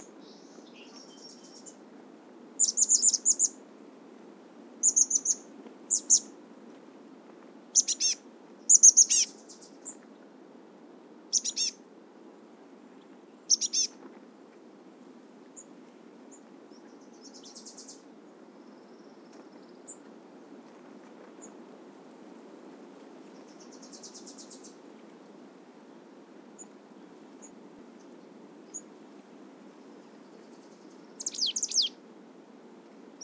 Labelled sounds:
Chestnut-backed Chickadee (Poecile rufescens)